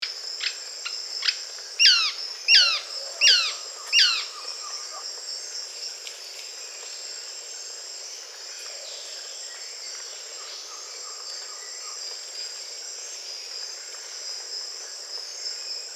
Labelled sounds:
Ochre-bellied Flycatcher (Mionectes oleagineus)
- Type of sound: song
- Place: Cristalino Jungle Lodge, MT, Brazil
- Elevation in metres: 250
- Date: 2009-10-07 08:00